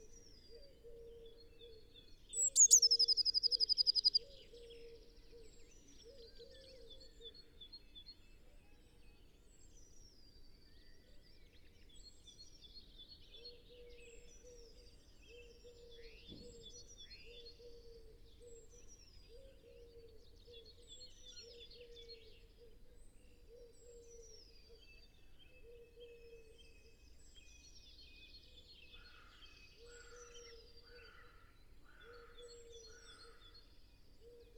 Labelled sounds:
Eurasian Blue Tit (Cyanistes caeruleus)
- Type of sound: call
- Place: Ryedale District (near Helperthorpe), North Yorkshire, England, United Kingdom
- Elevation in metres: 80
- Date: 2017-04-30 05:08